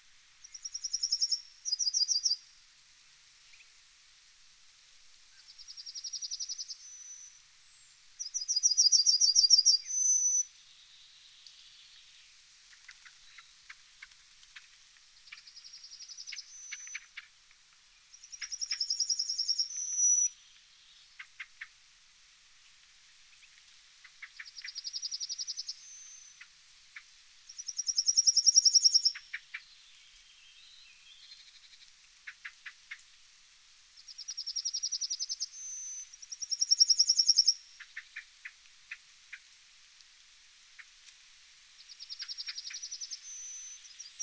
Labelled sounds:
Yellowhammer (Emberiza citrinella)
- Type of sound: song
- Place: Galez, Hautes-Pyrénées, Occitanie, France
- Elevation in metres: 480
- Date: 2020-07-19 07:18